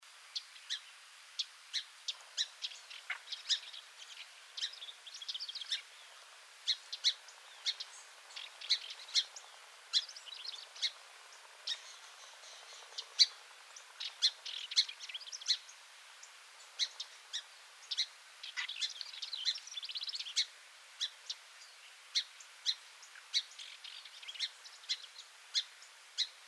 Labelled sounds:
Song Sparrow (Melospiza melodia)
- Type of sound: call
- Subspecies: fallax
- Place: San Bernardino National Wildlife Refuge, Cochise County, Arizona, United States
- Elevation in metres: 1100
- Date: 2011-10-05 06:58